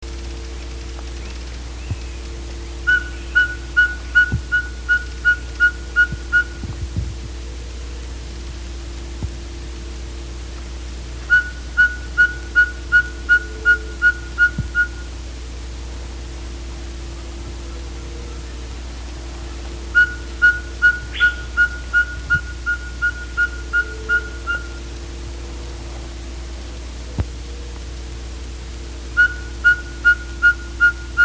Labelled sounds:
Colima Pygmy Owl (Glaucidium palmarum)
- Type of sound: song
- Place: Panuco Road, Sinaloa, Mexico
- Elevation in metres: 1500
- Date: 2005-12-23 07:15